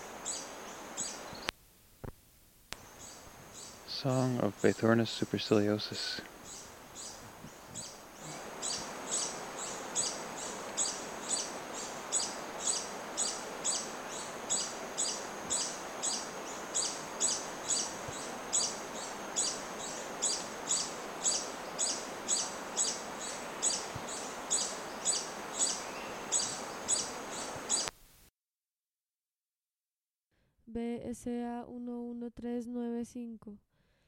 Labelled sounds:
Great-billed Hermit (Phaethornis malaris)
- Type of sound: song